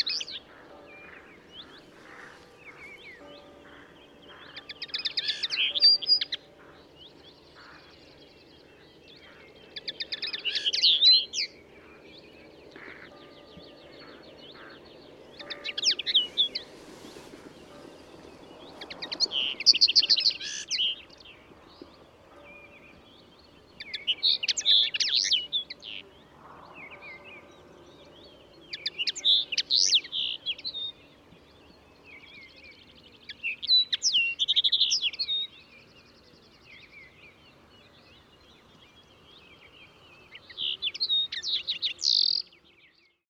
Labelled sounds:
Common Linnet (Linaria cannabina)
- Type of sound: song